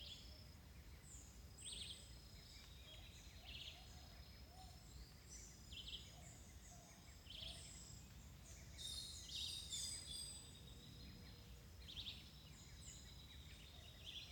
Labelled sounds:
Blacksmith Thrush (Turdus subalaris)
- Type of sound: song
- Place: Serra da Cantareira State Park (Pedra Grande), São Paulo, Brazil
- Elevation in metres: 900
- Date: 2019-10-18 08:12